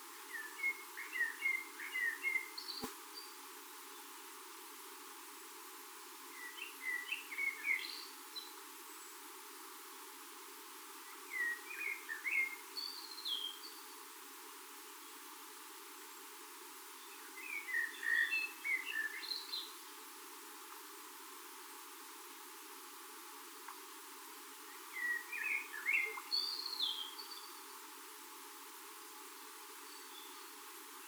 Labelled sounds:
Common Blackbird (Turdus merula)
- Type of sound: song